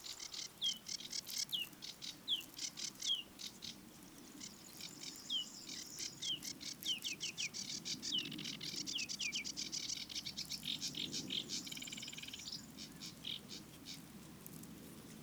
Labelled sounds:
Sedge Warbler (Acrocephalus schoenobaenus)